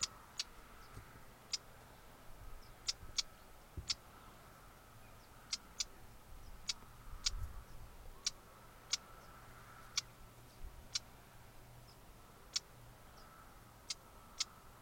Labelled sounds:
Sedge Warbler (Acrocephalus schoenobaenus)
- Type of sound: call